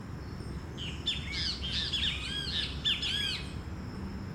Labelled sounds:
Great Kiskadee (Pitangus sulphuratus)
- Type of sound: duet, song
- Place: Hotel Fazenda Mato Grosso, Coxipo, Mato Grosso, Brazil
- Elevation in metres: 160
- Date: 2017-04-04 06:30